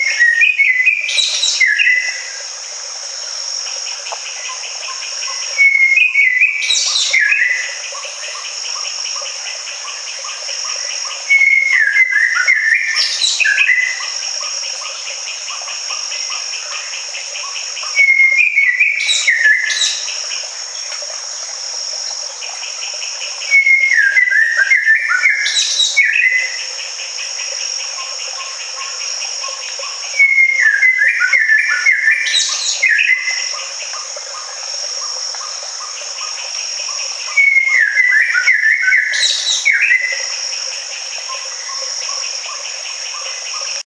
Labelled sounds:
Crossley's Ground Thrush (Geokichla crossleyi)
- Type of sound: song